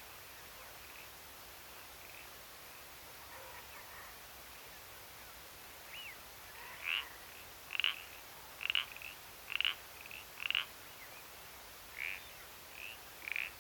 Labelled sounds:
Iberian parsley frog (Pelodytes ibericus)
- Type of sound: advertisement call